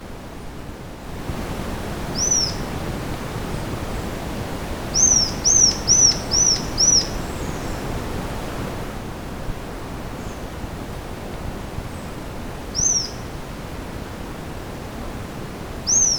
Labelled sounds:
White-fronted Tyrannulet (Phyllomyias zeledoni)
- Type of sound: song
- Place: Panama
- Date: 2009-08-21
- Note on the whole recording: track T2284